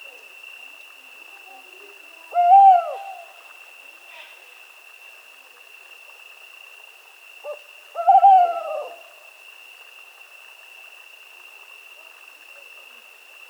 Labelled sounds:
Tawny Owl (Strix aluco)
- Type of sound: call